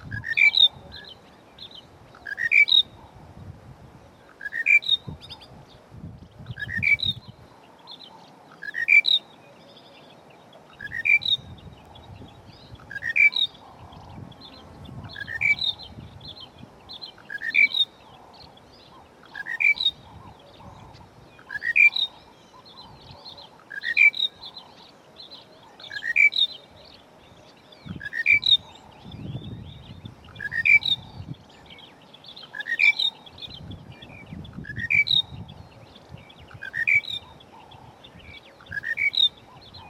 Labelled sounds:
Monotonous Lark (Mirafra passerina)
- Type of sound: call